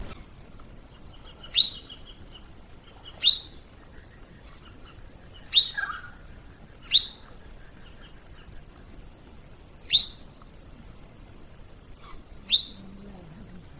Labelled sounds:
Brown Treecreeper (Climacteris picumnus)
- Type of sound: call
- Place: Idalia NP, Queensland, Australia
- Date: 2009-06-26
- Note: single bird calling from top of tree stump